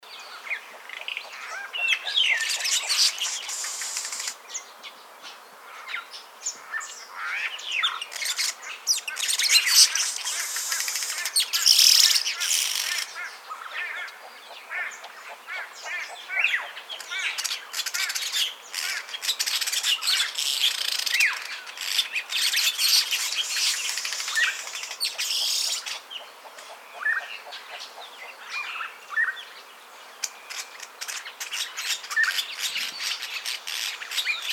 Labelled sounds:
Village Weaver (Ploceus cucullatus)
- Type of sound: song
- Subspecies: bohndorffi
- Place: Robert's Camp, Lake Baringo, Kenya
- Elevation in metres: 1000
- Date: 2018-11-20 11:54